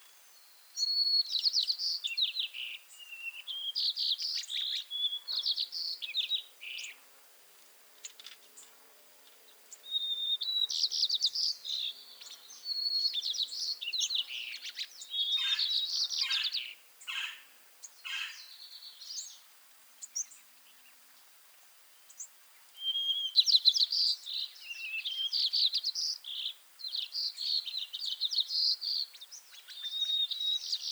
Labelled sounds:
White-crowned Sparrow (Zonotrichia leucophrys)
- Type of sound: song